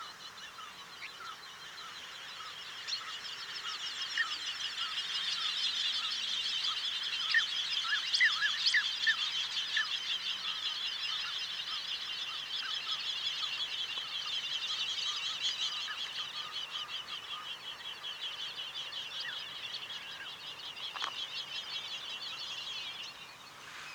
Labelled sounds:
Common Shelduck (Tadorna tadorna)
- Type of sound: flight call
- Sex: male
- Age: adult
- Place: Arrondissement d'Abbeville (near Fort-Mahon-Plage), Somme, Hauts-de-France, France
- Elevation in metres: 10
- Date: 2023-02-04 14:00